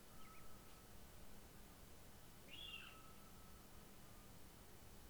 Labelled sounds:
Water Rail (Rallus aquaticus)
- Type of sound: nocturnal flight call
- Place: Cuenca Alta del Manzanares (near Soto del Real), Madrid, Comunidad de Madrid, Spain
- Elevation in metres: 950
- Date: 2020-05-28 04:00